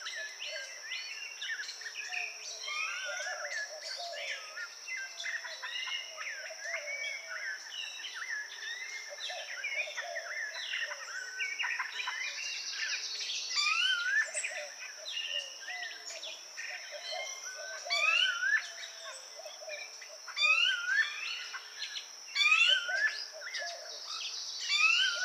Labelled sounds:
Clay-colored Thrush (Turdus grayi)